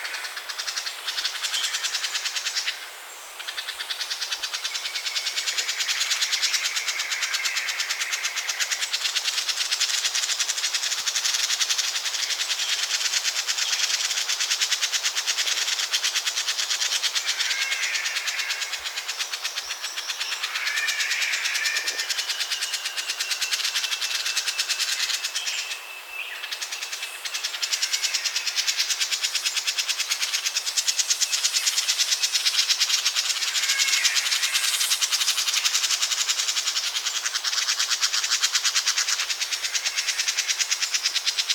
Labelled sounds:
Yellow-throated Scrubwren (Neosericornis citreogularis)
- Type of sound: alarm call
- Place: O'Reilly's Rainforest Retreat, Lamington National Park, Queensland, Australia
- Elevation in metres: 900
- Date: 2017-01-09 06:00
- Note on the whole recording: Several birds giving alarm calls in response to Marsh Snake